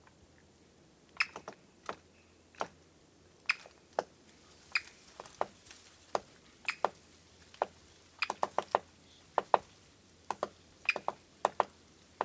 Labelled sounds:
Black-backed Woodpecker (Picoides arcticus)